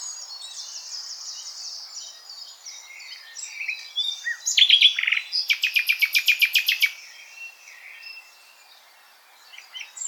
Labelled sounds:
Common Nightingale (Luscinia megarhynchos)
- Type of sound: song